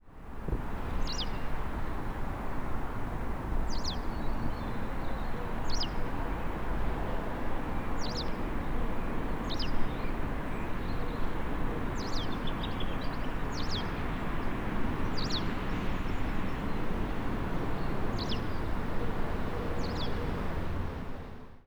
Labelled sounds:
White Wagtail (Motacilla alba)
- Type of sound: call
- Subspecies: yarrellii
- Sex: male
- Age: adult
- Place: Johnstown, Killiney, Co. Dublin, Ireland
- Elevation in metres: 50
- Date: 2022-02-12 17:00
- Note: Bird calling while feeding in church's asphalt car par. No filters. Recorded with Zoom H5 with XYH-5 Stereo mic